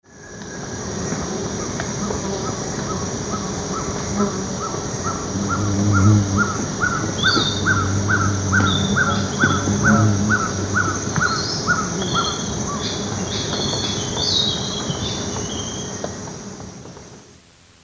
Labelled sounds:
Amazonian Trogon (Trogon ramonianus)
- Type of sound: song
- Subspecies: crissalis
- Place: Morona-Santiago: e-slope Cord. de Cutucú: Uuntsuants, Ecuador
- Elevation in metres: 650
- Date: 2002-01-21 7:23